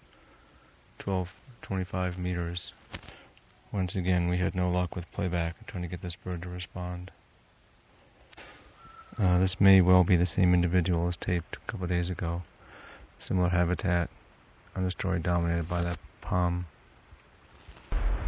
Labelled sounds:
Elusive Antpitta (Grallaria eludens)